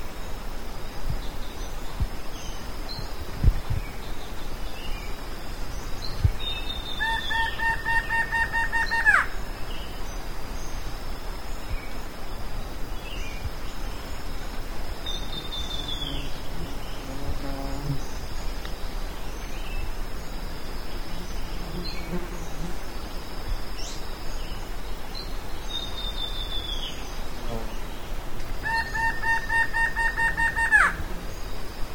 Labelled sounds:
Plain-winged Antshrike (Thamnophilus schistaceus)
- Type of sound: song